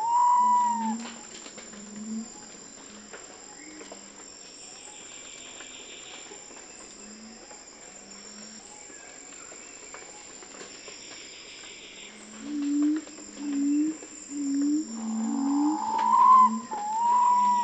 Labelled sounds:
North Moluccan Pitta (Erythropitta rufiventris)
- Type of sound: song